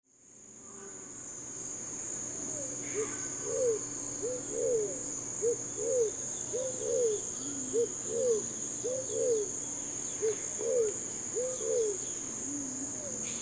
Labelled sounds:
Claret-breasted Fruit Dove (Ptilinopus viridis)
- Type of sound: song
- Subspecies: pectoralis
- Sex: male
- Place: Waigeo, Raja Ampat Islands, West Papua, Indonesia
- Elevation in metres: 750
- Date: 2014-12-27 10:47